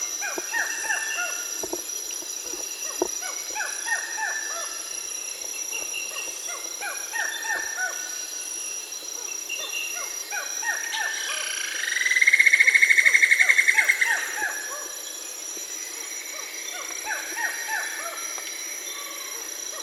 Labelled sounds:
Lined Forest Falcon (Micrastur gilvicollis)
- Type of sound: call